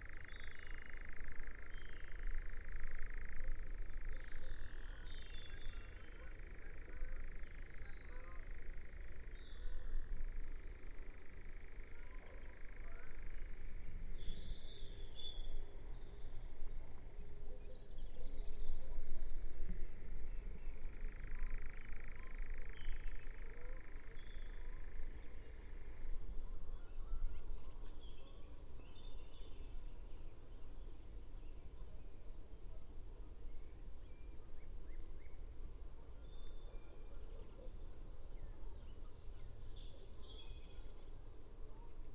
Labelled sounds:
European Nightjar (Caprimulgus europaeus)
- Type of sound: song